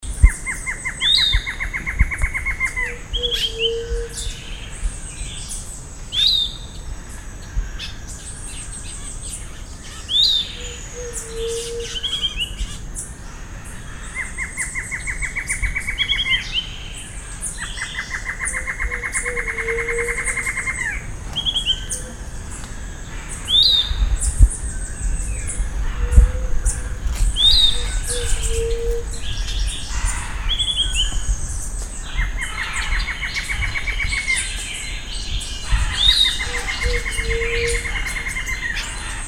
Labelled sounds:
Piratic Flycatcher (Legatus leucophaius)
- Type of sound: call
- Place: Amigos de Osa, Piro, Peninsula de Osa, Puntarenas, Costa Rica
- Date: 2009-06-26